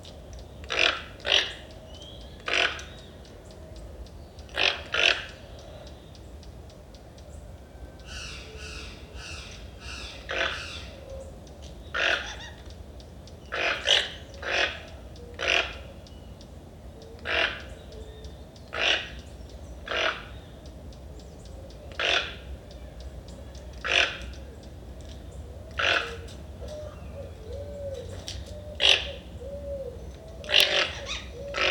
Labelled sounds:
Toco Toucan (Ramphastos toco)
- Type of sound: call